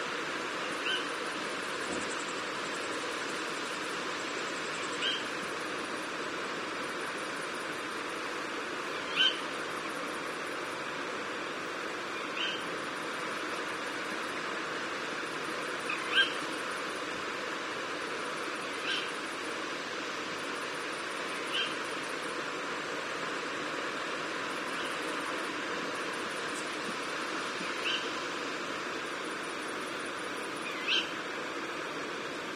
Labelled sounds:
Tawny Owl (Strix aluco)
- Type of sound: call